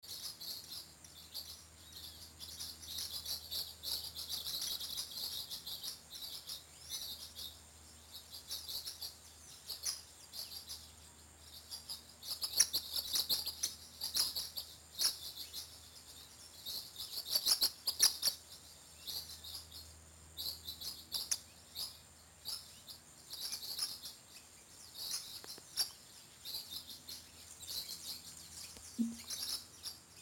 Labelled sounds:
Spectacled Parrotlet (Forpus conspicillatus)
- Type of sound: song
- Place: Finca Montañita, Santa Rosa de Osos, Antioquia, Colombia
- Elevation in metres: 1100
- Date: 2021-05-10 16:20